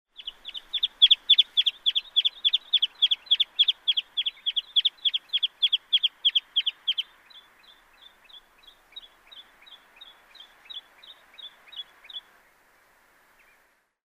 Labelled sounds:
White-browed Treecreeper (Climacteris affinis)
- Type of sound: call
- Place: Yarrara Nature Conservation Reserve, Victoria, Australia
- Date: 2023-10-20 15:00